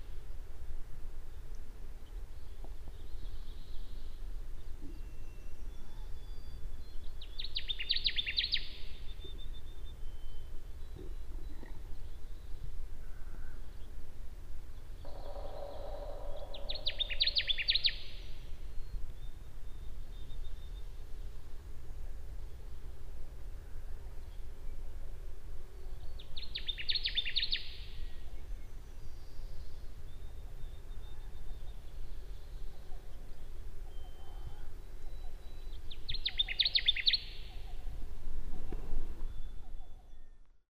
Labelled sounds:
Connecticut Warbler (Oporornis agilis)
- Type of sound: song